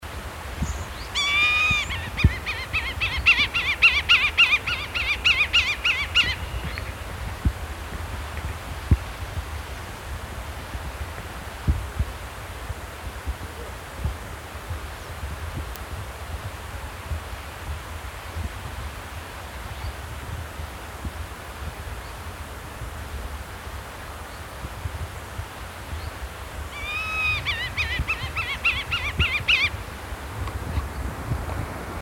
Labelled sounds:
White-tailed Hawk (Geranoaetus albicaudatus)
- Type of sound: call
- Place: Colombia Antioquia: Alto Gallinazo S Medellín, 6.083, -75.617, Colombia
- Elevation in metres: 2100
- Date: 1994-06-12 11:10